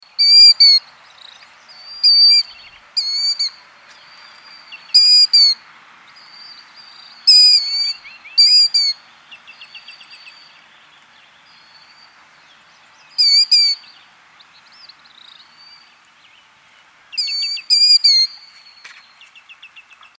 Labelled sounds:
Killdeer (Charadrius vociferus)
- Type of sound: alarm call
- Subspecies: ternominatus
- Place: Cayo Coco, Cuba
- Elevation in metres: 0
- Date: 2015-04-20